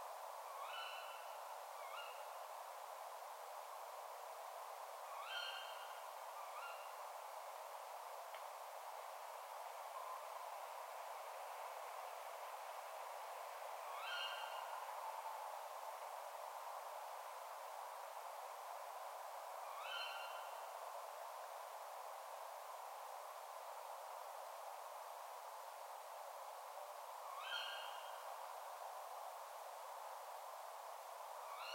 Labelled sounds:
Tawny Owl (Strix aluco)
- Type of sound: call